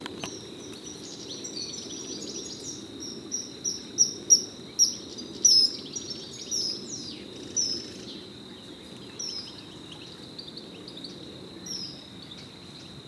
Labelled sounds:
Common Kingfisher (Alcedo atthis)
- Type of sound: flight call
- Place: Santiago (near Tavira), Tavira, Faro, Portugal
- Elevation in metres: 10
- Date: 2019-03-18 18:39